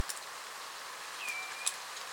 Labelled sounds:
Common Redshank (Tringa totanus)
- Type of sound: flight call
- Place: Maarn, Utrechtse Heuvelrug, Utrecht, Netherlands
- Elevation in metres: 10
- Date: 2018-04-04 01:30